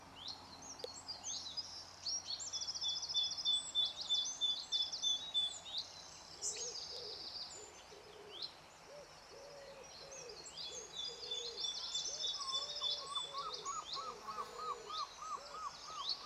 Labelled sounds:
Great Tit (Parus major)
- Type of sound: song
- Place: Îles Chausey, Granville, Manche, Normandie, France
- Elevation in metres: 10
- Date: 2022-05-13 09:00